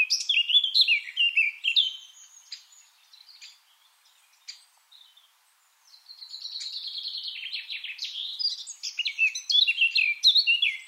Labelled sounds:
Eurasian Blackcap (Sylvia atricapilla)
- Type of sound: song